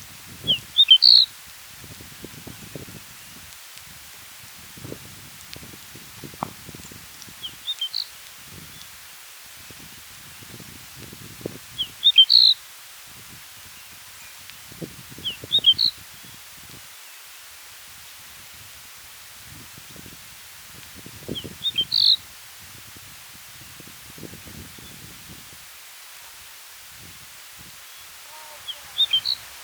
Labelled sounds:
Pied Bush Chat (Saxicola caprata)
- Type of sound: song
- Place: Horton Plains, Sri Lanka
- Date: 2022-03-08 08:27